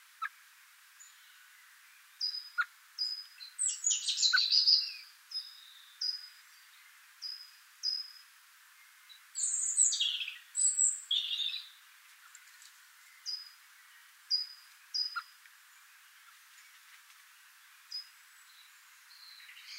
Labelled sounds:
European Robin (Erithacus rubecula)
- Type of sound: song